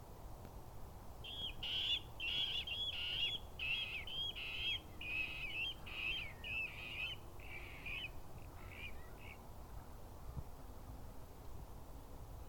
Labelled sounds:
Water Rail (Rallus aquaticus)
- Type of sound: call
- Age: adult
- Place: Skinflats Lagoon, Falkirk, Scotland, United Kingdom
- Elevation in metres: 0
- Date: 2021-12-05 12:30